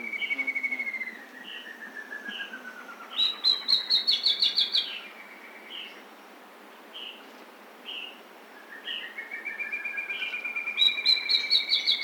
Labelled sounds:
Dull-mantled Antbird (Sipia laemosticta)
- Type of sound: Loudsong (natural)